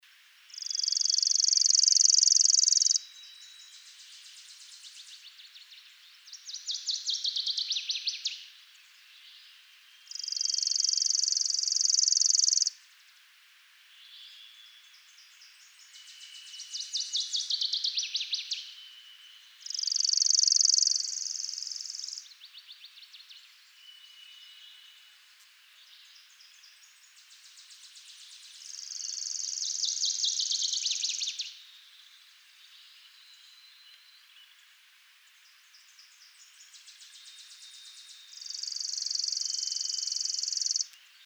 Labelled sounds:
Chipping Sparrow (Spizella passerina)
- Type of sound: song
- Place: Beaver Lake Recreation Site, Liard Highway Km 10, British Columbia, Canada
- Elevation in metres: 550
- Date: 2014-06-15 04:43
- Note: from the canopy of boreal forest